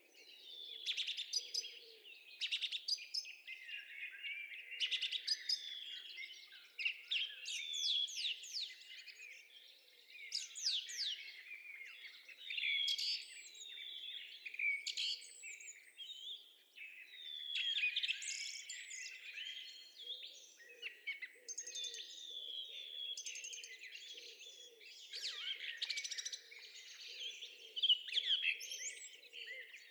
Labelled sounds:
Song Thrush (Turdus philomelos)
- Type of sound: song